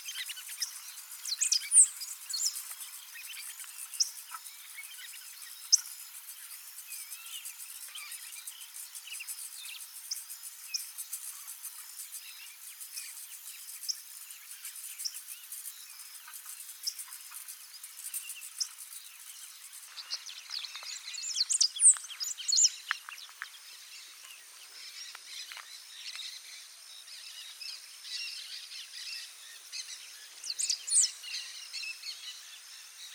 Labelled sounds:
Pampa Finch (Embernagra platensis)